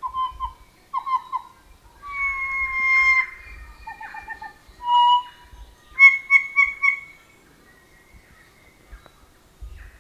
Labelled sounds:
North Island Kokako (Callaeas wilsoni)